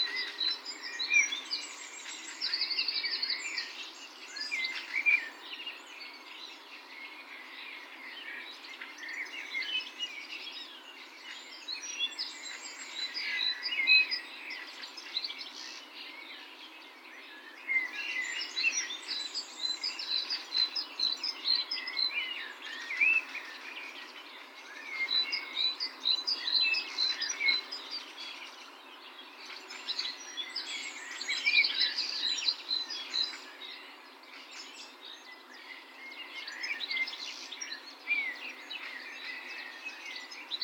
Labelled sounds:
European Goldfinch (Carduelis carduelis)